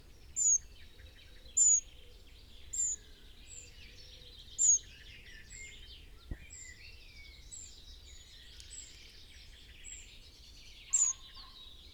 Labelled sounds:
Eurasian Wren (Troglodytes troglodytes)
- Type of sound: call
- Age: juvenile
- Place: Ryedale District (near West Lutton), North Yorkshire, England, United Kingdom
- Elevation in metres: 100
- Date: 2015-06-26 06:46
- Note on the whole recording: Wren fledgling calls ... not filtered ... parabolic